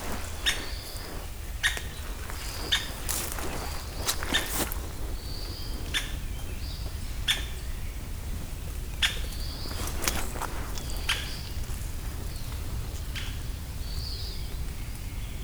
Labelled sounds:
White-backed Woodpecker (Dendrocopos leucotos)
- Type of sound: call